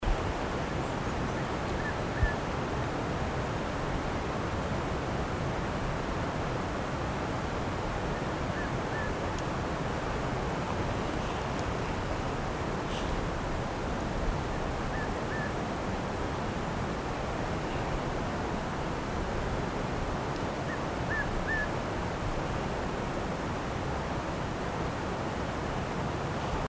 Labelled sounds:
Tawny Antpitta (Grallaria quitensis)
- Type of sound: song
- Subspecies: quitensis
- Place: Finca Buenos Aires, vereda Cocora (Quebrada Cardenas), Quindio, Colombia
- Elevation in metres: 3700
- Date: 1998-11-23 07:46